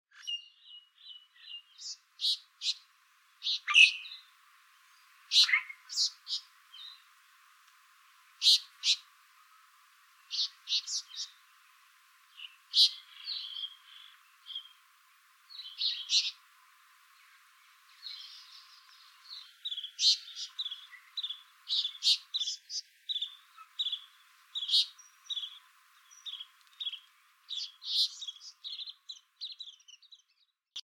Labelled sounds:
Speckled Mousebird (Colius striatus)
- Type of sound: call
- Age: adult
- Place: City of Matlosana (near Klerksdorp), Southern DC, North West, South Africa
- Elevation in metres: 1300
- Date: 2021-10-09 14:30
- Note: Harsh call is Myna, softer one Mousebird. In suburbia, leafy suburb.White-eye makes tinkling sound